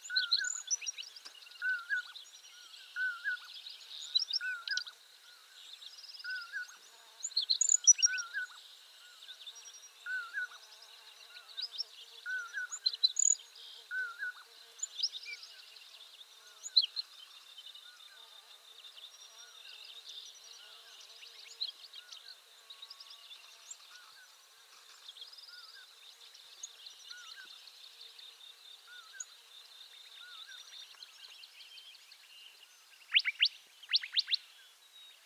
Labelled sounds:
Curve-billed Thrasher (Toxostoma curvirostre)
- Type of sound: call